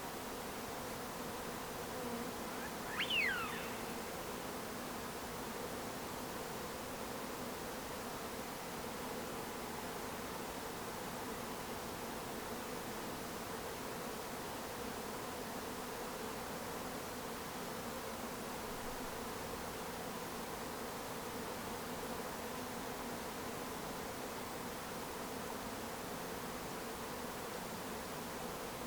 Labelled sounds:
Eurasian Wigeon (Mareca penelope)
- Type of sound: song